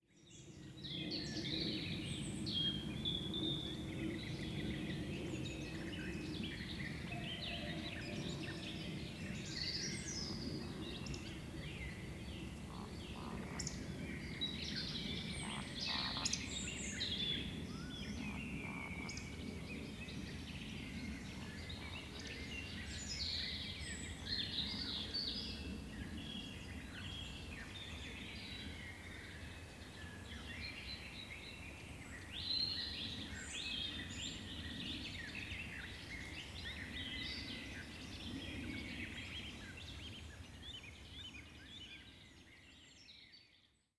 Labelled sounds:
Eurasian Woodcock (Scolopax rusticola)
- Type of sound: song
- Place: Naturpark Stromberg-Heuchelberg, Baden-Württemberg, Germany
- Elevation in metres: 300
- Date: 2021-05-23 21:22